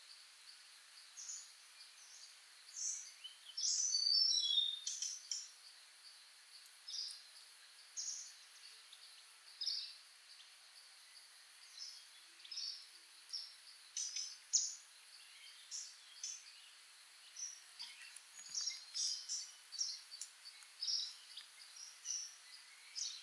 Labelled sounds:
Hainan Blue Flycatcher (Cyornis hainanus)
- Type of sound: song